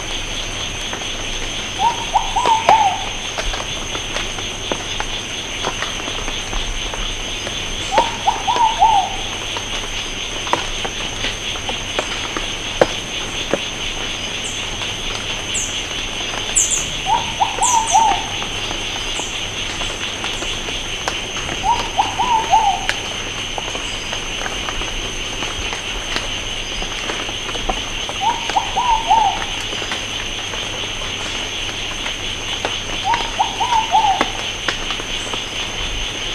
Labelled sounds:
Ruddy Pigeon (Patagioenas subvinacea)
- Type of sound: song